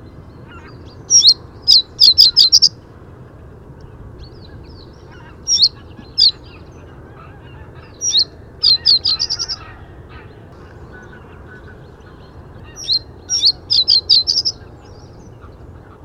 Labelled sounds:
Common Reed Bunting (Emberiza schoeniclus)
- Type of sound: song